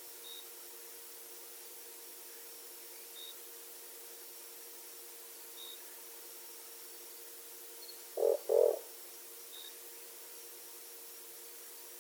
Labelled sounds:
Chaco Owl (Strix chacoensis)
- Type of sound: song